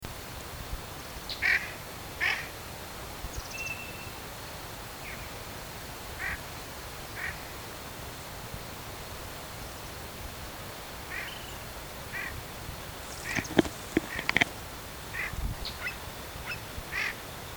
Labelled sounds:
Brazilian Merganser (Mergus octosetaceus)
- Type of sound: call
- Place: Minas Gerais; Serra do Canastras, Fazenda Pedros, Brazil
- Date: 1993-04-11 06:50
- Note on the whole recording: Previously published on AVoCet as AV8541. Certainty: 100%. ID determined by: seen. GPS: GeoHack. flight